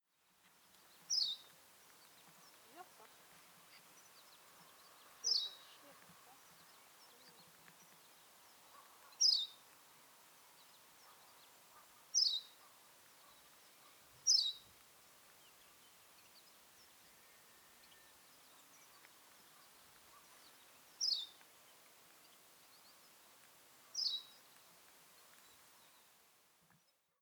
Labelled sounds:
Berthelot's Pipit (Anthus berthelotii)
- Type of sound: song
- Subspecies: berthelotii
- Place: Abona (near Arona), Santa Cruz de Tenerife, Canarias, Spain
- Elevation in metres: 600
- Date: 2016-04-10 17:00
- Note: ZOOM H2n ; High Pass Filter 2500Hz 6db